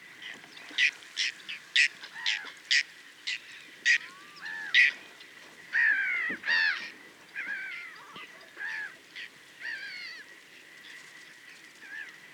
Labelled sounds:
Whiskered Tern (Chlidonias hybrida)
- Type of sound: call, flight call
- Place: Saint-Joachim, Loire-Atlantique, Pays de la Loire, France
- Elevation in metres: 0
- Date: 2019-06-09 00:00